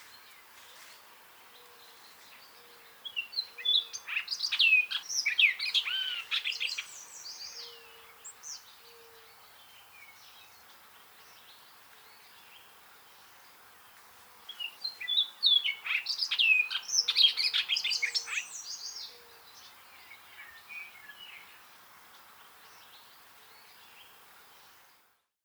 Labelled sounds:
Orchard Oriole (Icterus spurius)